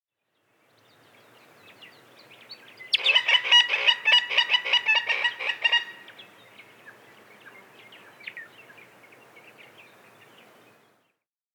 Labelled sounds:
Black Currawong (Strepera fuliginosa)
- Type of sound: song
- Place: Cradle Mountain, Kentish Council, Tasmania, Australia
- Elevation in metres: 900
- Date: 2020-11-26 07:00